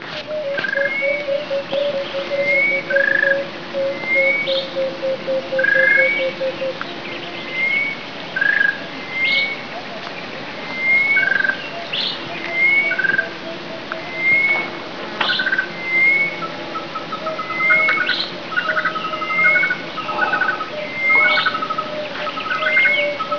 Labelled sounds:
Green Tinkerbird (Pogoniulus simplex)
- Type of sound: call
- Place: Massinga, Inhambane, Mozambique
- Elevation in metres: 90
- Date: 2013-03-22 07:45